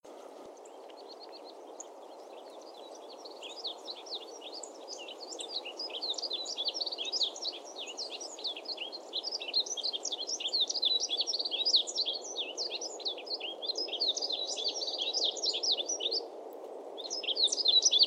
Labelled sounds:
Yellow-throated Bunting (Emberiza elegans)
- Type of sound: call, song
- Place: Chilgok-gun, Gyeongsangbuk-do, South Korea
- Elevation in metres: 360
- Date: 2017-04-03 07:30